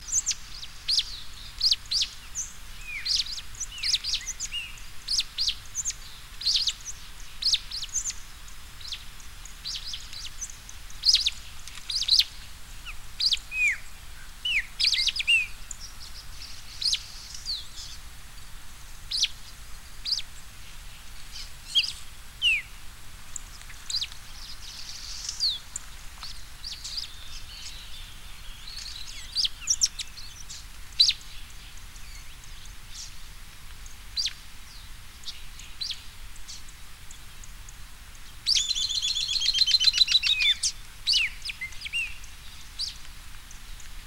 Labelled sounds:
Black-throated Saltator (Saltatricula atricollis)